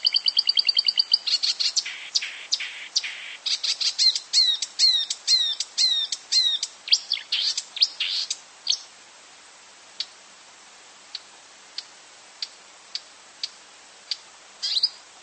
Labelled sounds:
Marsh Warbler (Acrocephalus palustris)
- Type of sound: song